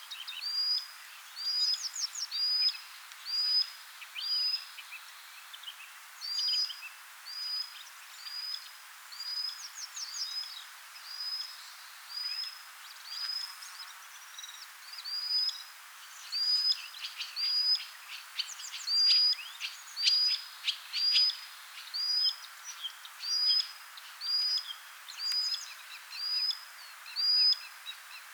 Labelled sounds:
Common Sandpiper (Actitis hypoleucos)
- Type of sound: song